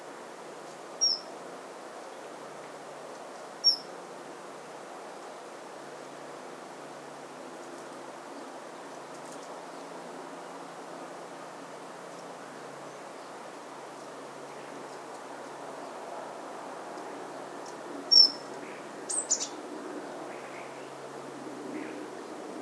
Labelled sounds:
Dunnock (Prunella modularis)
- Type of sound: call
- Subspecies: occidentalis
- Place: Knott End-on-Sea, Fylde, Lancashire, England, United Kingdom
- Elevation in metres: 0
- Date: 2018-11-22 09:57